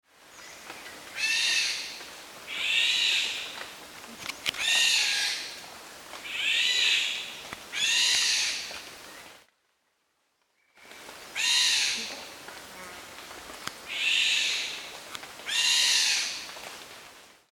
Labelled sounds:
Maroon Oriole (Oriolus traillii)
- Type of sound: alarm call
- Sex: female, male
- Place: Dosdewa Forest Trail, Karimganj, Assam, India
- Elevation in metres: 80
- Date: 2018-12-28 14:30